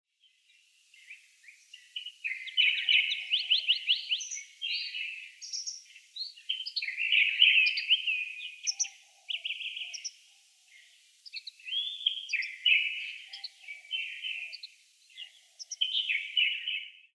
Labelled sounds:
White Wagtail (Motacilla alba)
- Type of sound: flight call
- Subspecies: leucopsis
- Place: Tianlin Community, Shanghai, China
- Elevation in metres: 10
- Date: 2022-03-28 06:00